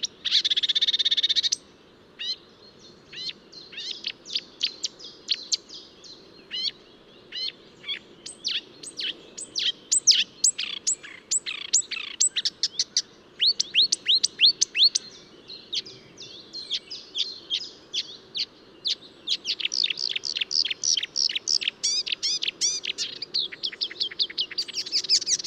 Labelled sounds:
Marsh Warbler (Acrocephalus palustris)
- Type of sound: song